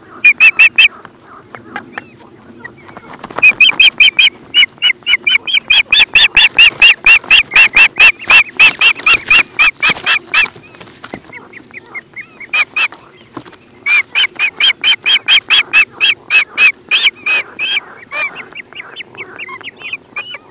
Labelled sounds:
Western Osprey (Pandion haliaetus)
- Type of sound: call